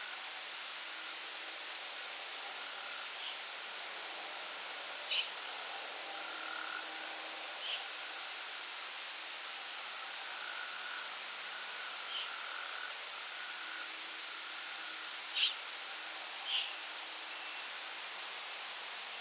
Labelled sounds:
Eurasian Stone-curlew (Burhinus oedicnemus)